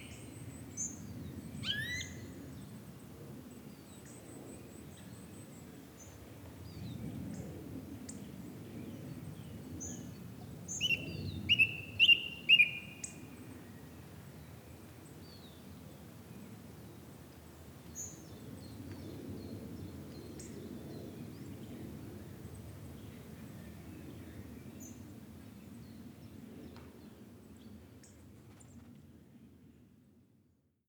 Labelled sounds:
Song Thrush (Turdus philomelos)
- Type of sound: song